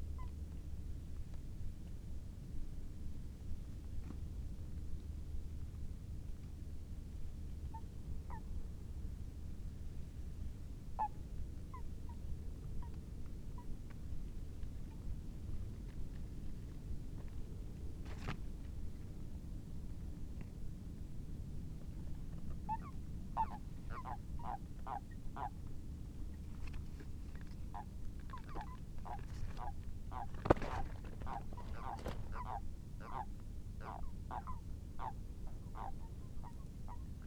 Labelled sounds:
Common Toad (Bufo bufo)
- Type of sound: advertisement call